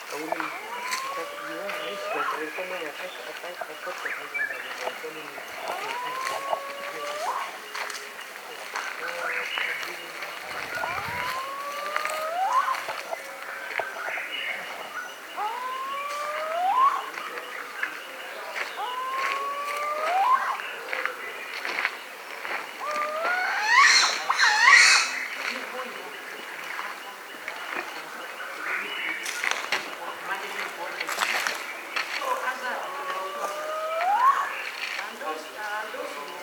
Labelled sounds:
White-crested Hornbill (Horizocerus albocristatus)
- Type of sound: call, song
- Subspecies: cassini
- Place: Ajebandele, Ijebu East, Ogun State, Nigeria
- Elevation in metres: 80
- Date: 2018-02-01 11:30
- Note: distinctive calls. As bird wasn't seen, ssp. ID is not certain. But according to the Illustrated Checklist (HBW), this should be cassini (a split as "Eastern Long-tailed Hornbill" in that source), but the recording is from very near the region, where the two species/subspecies meet